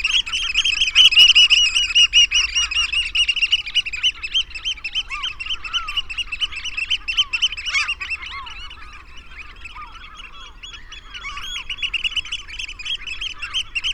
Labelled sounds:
Eurasian Oystercatcher (Haematopus ostralegus)